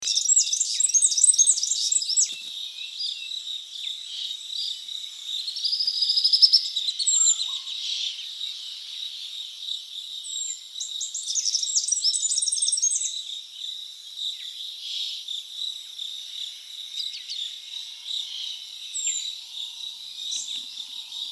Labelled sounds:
Alpine Swift (Tachymarptis melba)
- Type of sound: flight call
- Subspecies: africanus
- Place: Ebb & Flo area, Wilderness National Park, South Cape DC, Western Cape, South Africa
- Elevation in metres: 20
- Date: 2019-11-15 18:26